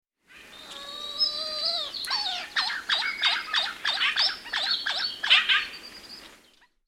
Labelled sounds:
Blood Pheasant (Ithaginis cruentus)
- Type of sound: song
- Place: Rasuwa (near Chandanbari), Bagmati, Central Region, Nepal
- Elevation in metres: 2100
- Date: 2012-03-23 17:00